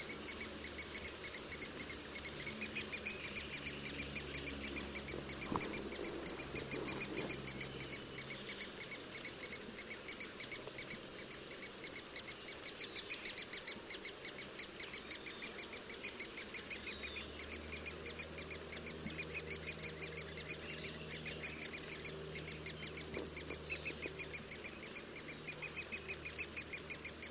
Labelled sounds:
Great Spotted Woodpecker (Dendrocopos major)
- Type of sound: begging call
- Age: juvenile
- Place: Creys-Mépieu, Isère, Auvergne-Rhône-Alpes, France
- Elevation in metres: 220
- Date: 2018-06-09 09:30